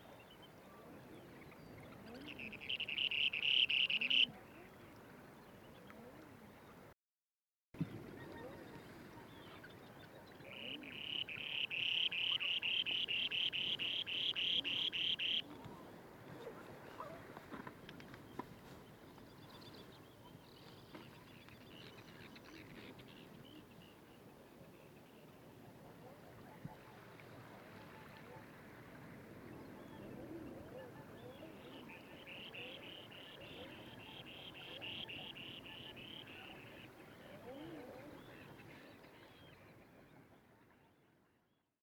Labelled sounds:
Spoon-billed Sandpiper (Calidris pygmaea)